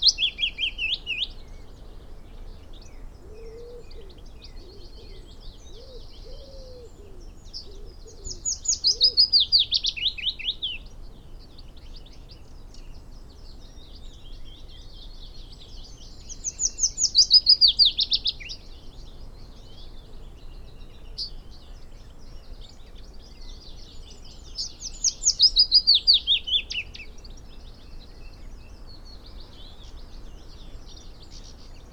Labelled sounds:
Willow Warbler (Phylloscopus trochilus)
- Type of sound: song